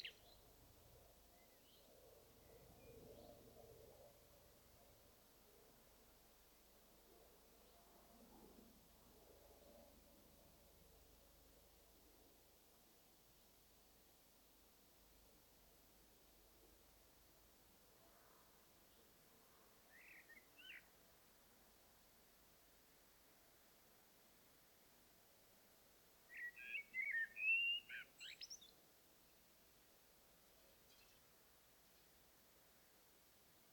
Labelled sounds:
Common Blackbird (Turdus merula)
- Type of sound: song